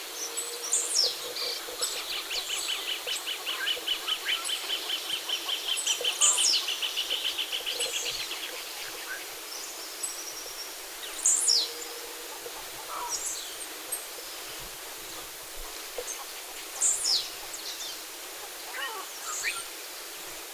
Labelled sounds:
Blue-black Grassquit (Volatinia jacarina)
- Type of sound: song